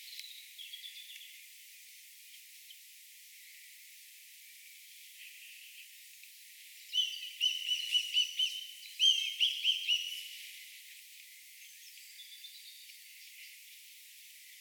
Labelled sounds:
Red Kite (Milvus milvus)